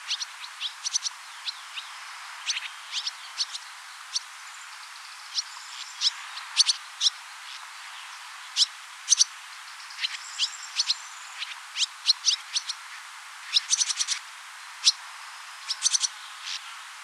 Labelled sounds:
Barn Swallow (Hirundo rustica)
- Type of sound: call
- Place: Gedser, Gedser bird observatory and ringing station (GFU), Denmark
- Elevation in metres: 8
- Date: 2010-06-27 07:17
- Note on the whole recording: Juveniles and adults fly back-and-forth over a small area feeding - some birds sit in a tree nearby